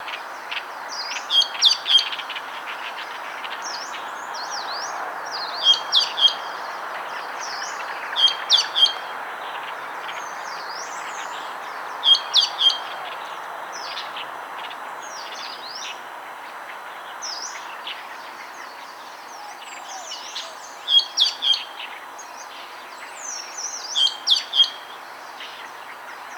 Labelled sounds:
Black Bulbul (Hypsipetes leucocephalus)
- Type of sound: song
- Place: Fuao Vil., Taiwan
- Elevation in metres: 30
- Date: 2022-04-20 06:00